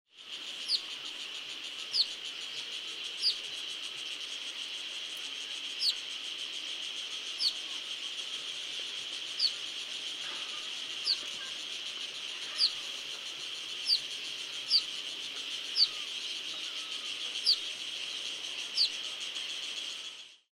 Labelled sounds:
Russet Sparrow (Passer cinnamomeus)
- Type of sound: call
- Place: Pangot, Uttarakhand, India
- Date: 2019-04-11 16:30